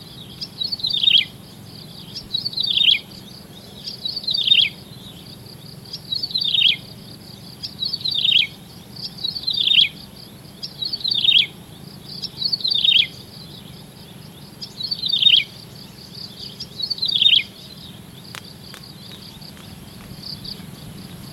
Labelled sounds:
Yellow-bellied Prinia (Prinia flaviventris)
- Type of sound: song
- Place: Pantai Trisik, Srandakan, Kabupaten Bantul, Daerah Istimewa Yogyakarta, Indonesia
- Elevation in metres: 0
- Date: 2015-04-05 08:30